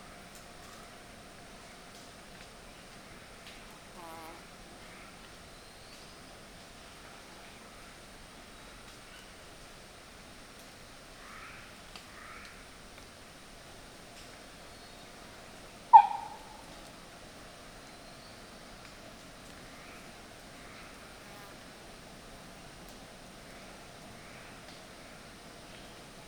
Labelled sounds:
Metaphrynella pollicaris
- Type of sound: advertisement call